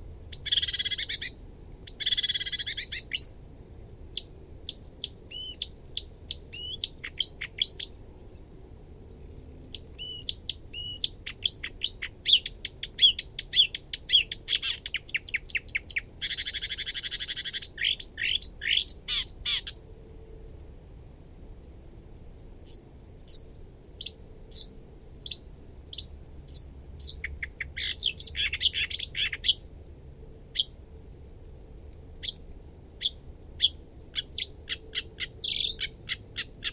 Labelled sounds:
Marsh Warbler (Acrocephalus palustris)
- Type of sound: song